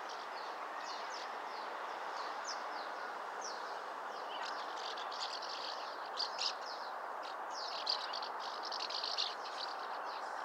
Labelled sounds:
Common House Martin (Delichon urbicum)
- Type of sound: flight call